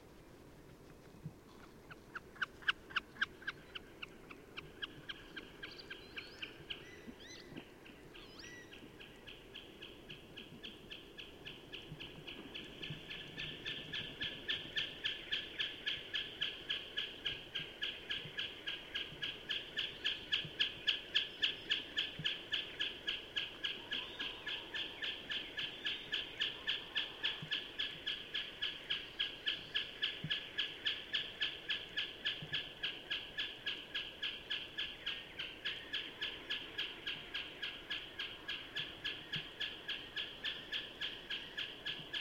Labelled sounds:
Common Snipe (Gallinago gallinago)
- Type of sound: call
- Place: Sandemar, Sweden
- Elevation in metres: 3
- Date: 2012-05-22
- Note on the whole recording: Recorded at night at a breeding site